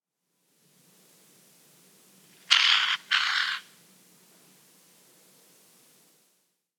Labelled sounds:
Western Bowerbird (Chlamydera guttata)
- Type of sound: call
- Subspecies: guttata
- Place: Kirkalocka Station Homestead, Mount Magnet, Western Australia, Australia
- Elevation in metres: 380
- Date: 2017-08-03 16:00